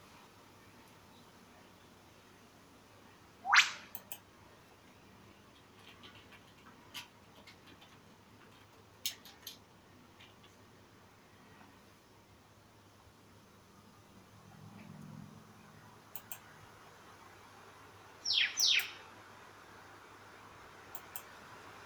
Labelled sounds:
Eastern Whipbird (Psophodes olivaceus)